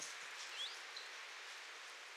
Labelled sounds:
Common Rosefinch (Carpodacus erythrinus)
- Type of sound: call
- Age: juvenile
- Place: Île-de-Sein, Finistère, Bretagne, France
- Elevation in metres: 0
- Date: 2021-09-30 10:00